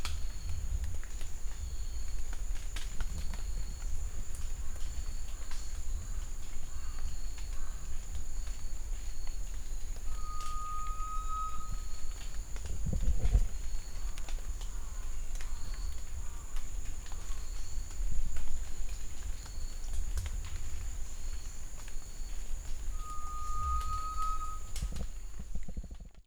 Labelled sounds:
Garnet Pitta (Erythropitta granatina)
- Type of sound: call